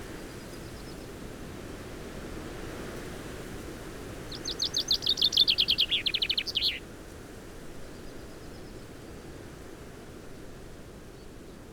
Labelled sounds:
Common Chaffinch (Fringilla coelebs)
- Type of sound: song